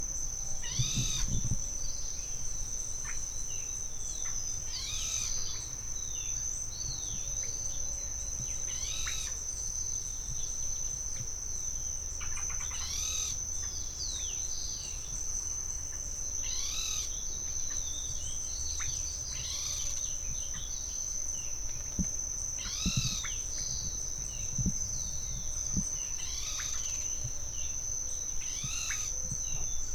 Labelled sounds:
Orange-billed Nightingale-Thrush (Catharus aurantiirostris)
- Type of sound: call
- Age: adult
- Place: Calarca, Quindio, Colombia
- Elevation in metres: 1400
- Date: 2023-11-11 08:00